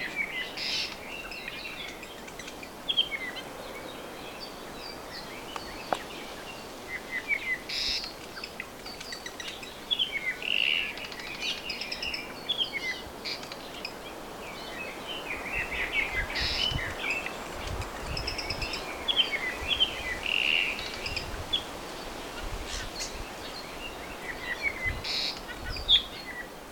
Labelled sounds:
Apapane (Himatione sanguinea)
- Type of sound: song